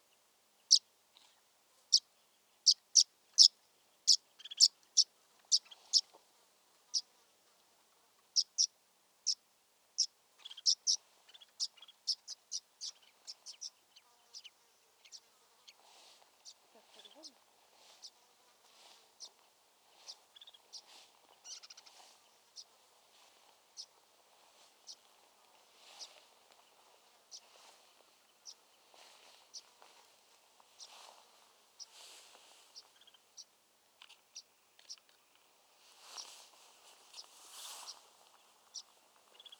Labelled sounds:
Snow Bunting (Plectrophenax nivalis)